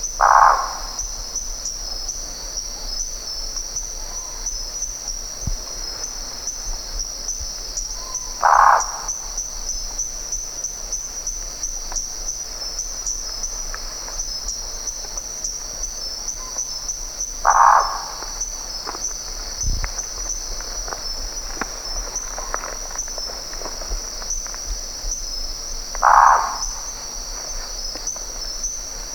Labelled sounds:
Moluccan Scops Owl (Otus magicus)
- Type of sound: call